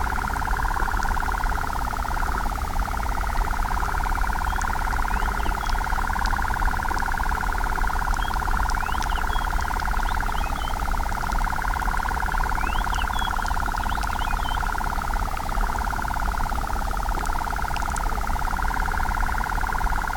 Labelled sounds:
European Nightjar (Caprimulgus europaeus)
- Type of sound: subsong